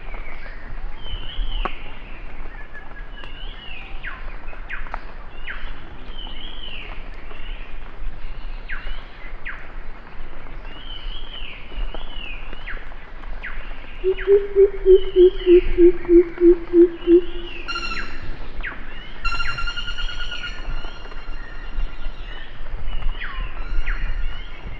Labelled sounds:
Greater Coucal (Centropus sinensis)
- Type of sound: song